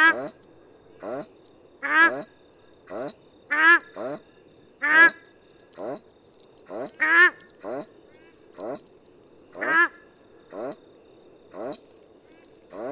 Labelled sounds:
Australian Shelduck (Tadorna tadornoides)
- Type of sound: call